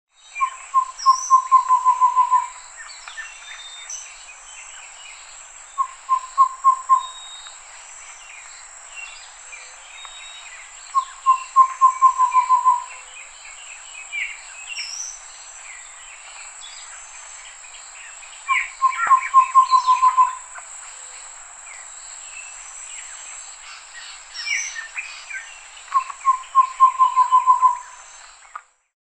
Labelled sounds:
Rufous-and-white Wren (Thryophilus rufalbus)
- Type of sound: song
- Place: Guataparo area, Carabobo 500 -, Venezuela
- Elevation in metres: 800
- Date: 1995-05-27 08:30